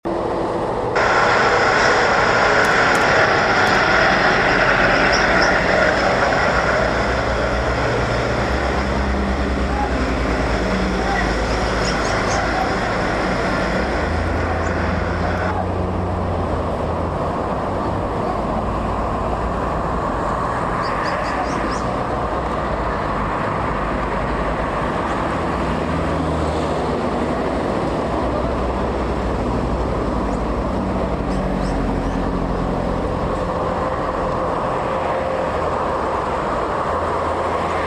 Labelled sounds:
Silver-eared Honeyeater (Lichmera alboauricularis)
- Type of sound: call
- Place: Port Moresby, Kairuku-Hiri, Central Province, Papua New Guinea
- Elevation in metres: 100
- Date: 2012-08-10 15:30
- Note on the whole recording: Birds foraging in mango trees in Boroko, right by the highway hence the background noise